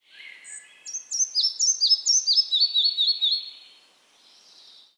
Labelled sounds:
Red-breasted Flycatcher (Ficedula parva)
- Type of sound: song
- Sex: male
- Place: Stolowe Mts. Nat. Park, kłodzki, Województwo dolnośląskie, Poland
- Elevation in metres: 600
- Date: 2022-05-18 10:10
- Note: beech forest, such as XC743040